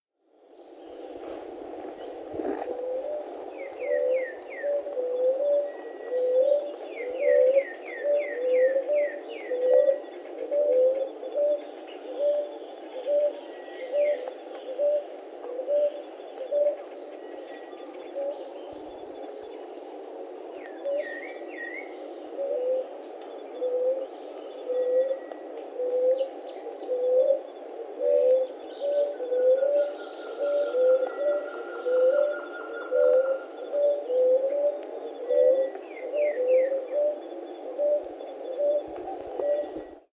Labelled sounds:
Ruddy Ground Dove (Columbina talpacoti)